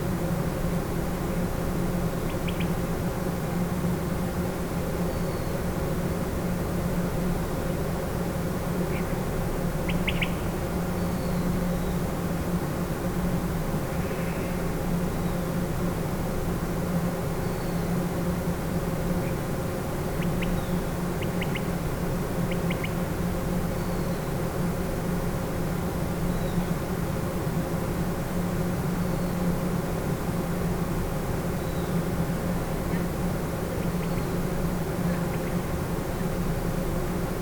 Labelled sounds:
Common Quail (Coturnix coturnix)
- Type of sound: flight call
- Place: Amersfoort, Amersfoort, Utrecht, Netherlands
- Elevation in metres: 30
- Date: 2019-06-17 02:30
- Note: on night recording